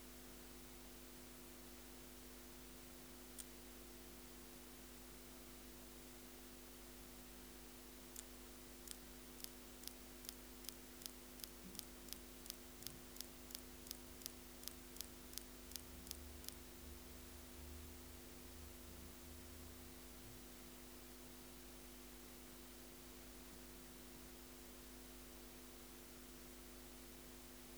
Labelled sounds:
Elegant Bright Bush-cricket (Poecilimon elegans)
- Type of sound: calling song